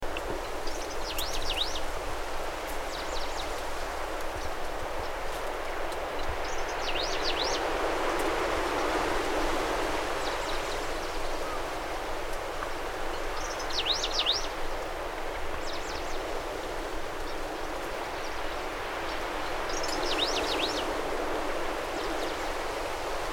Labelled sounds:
Styan's Grasshopper Warbler (Helopsaltes pleskei)
- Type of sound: song
- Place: Miyake-jima, Cape Izu, Japan
- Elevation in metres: 20
- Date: 2012-06-18 06:39
- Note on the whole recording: In dense scrub and bamboo